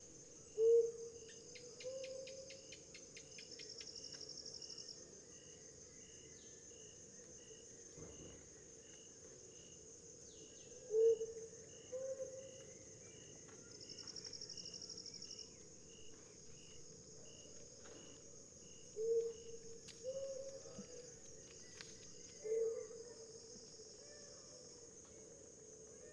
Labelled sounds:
Mottled Wood Owl (Strix ocellata)
- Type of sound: call
- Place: Bommayapalayam, Villupuram, Tamil Nadu, India
- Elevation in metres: 20
- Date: 2017-02-19 19:00
- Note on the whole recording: Couple answering at sunset. Sky already dark